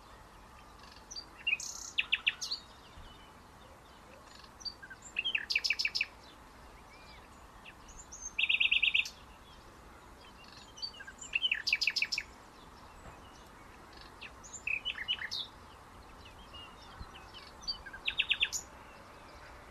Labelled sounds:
Common Nightingale (Luscinia megarhynchos)
- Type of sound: song